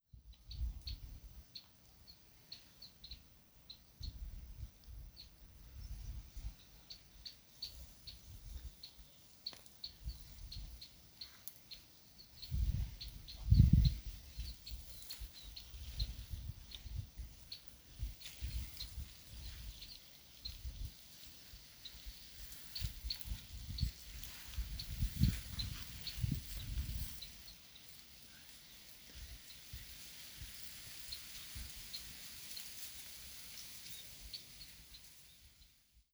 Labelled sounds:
Scaly-breasted Munia (Lonchura punctulata)
- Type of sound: call
- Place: Monte Redondo (near Carreira), Leiria, Leiria District, Portugal
- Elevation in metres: 0
- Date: 2022-12-17 13:00